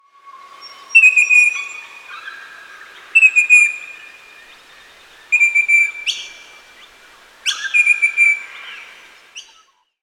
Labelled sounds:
Eastern Rosella (Platycercus eximius)
- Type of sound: song
- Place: Warrumbungle National Park, New South Wales, Australia
- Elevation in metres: 460
- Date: 2015-03-31 07:30